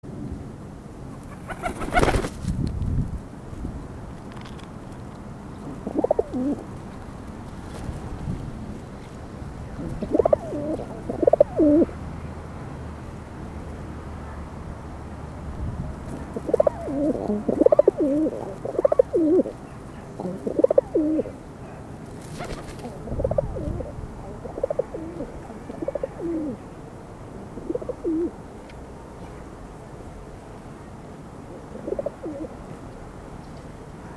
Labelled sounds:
Rock Dove (Columba livia)
- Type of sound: song
- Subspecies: domestica
- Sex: male
- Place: Cheboksary, gorod Cheboksary, Республика Чувашская - Чувашия, Russian Federation
- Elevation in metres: 190
- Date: 2015-02-10 13:00